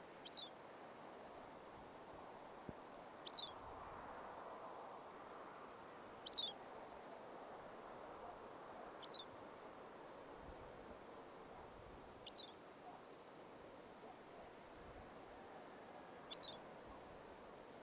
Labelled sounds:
Tawny Pipit (Anthus campestris)
- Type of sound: call